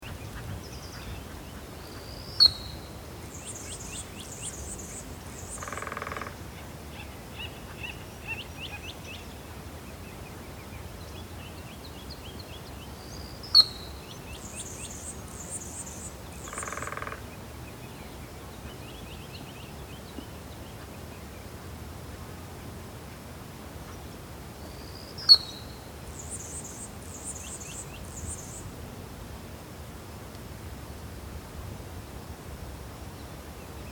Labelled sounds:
Anna's Hummingbird (Calypte anna)
- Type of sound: non-vocal sound produced by tail., song
- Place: Walnut Creek, Contra Costa County, California, United States
- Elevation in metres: 140
- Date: 2015-03-08 10:00
- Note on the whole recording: Male singing with tail popping sound during display